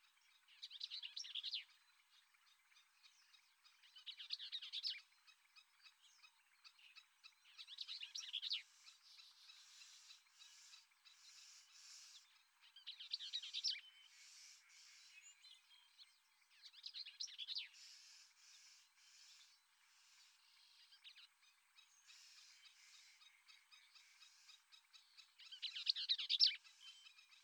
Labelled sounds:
Bell's Vireo (Vireo bellii)
- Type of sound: song
- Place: Privanzas Los Mochis Ahome, Sinaloa, Mexico
- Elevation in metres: 10
- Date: 2020-06-20 08:00